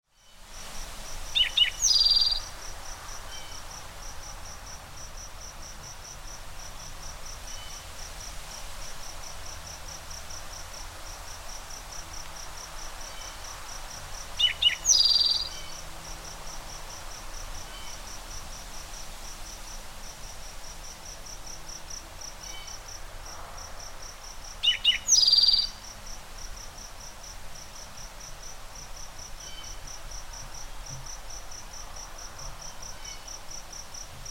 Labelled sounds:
Eastern Towhee (Pipilo erythrophthalmus)
- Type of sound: song
- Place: Cambridge, Hamilton Division, Ontario, Canada
- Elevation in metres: 280
- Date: 2019-07-13 10:45
- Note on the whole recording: On territory. Background noise is leaves rustling (quite windy)